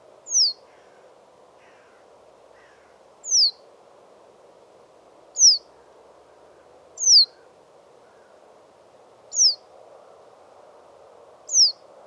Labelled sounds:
Common Reed Bunting (Emberiza schoeniclus)
- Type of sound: call